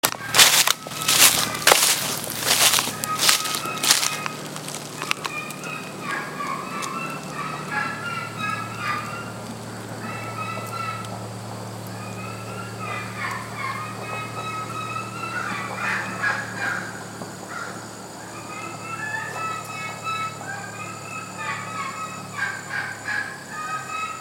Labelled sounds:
Wild Turkey (Meleagris gallopavo)
- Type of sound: alarm call
- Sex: female
- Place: Stony Fork (near Deep Gap), Watauga, North Carolina, United States
- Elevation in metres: 1000
- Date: 2013-10-21 14:00